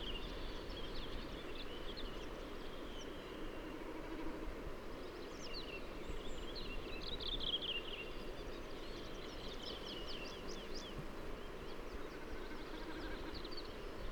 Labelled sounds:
Common Snipe (Gallinago gallinago)